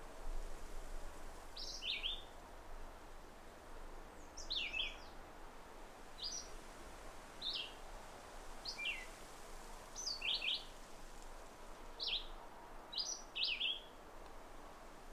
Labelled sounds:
Philadelphia Vireo (Vireo philadelphicus)
- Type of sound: song